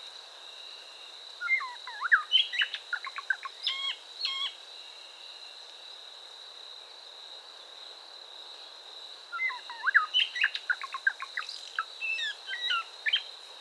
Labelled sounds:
Blue Mockingbird (Melanotis caerulescens)
- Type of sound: song